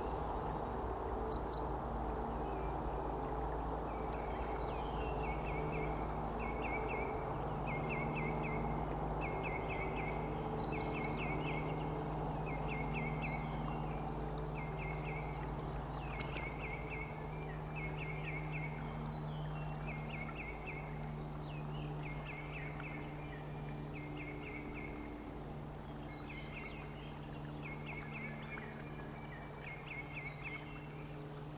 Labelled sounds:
Grey Wagtail (Motacilla cinerea)